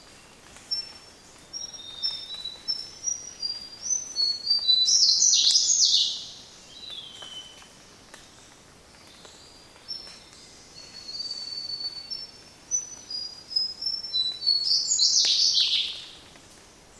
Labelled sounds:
Slaty-bellied Tesia (Tesia olivea)
- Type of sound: call
- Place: Chom Thong, Chiang Mai, Thailand
- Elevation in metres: 1600
- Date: 2013-11-27 12:00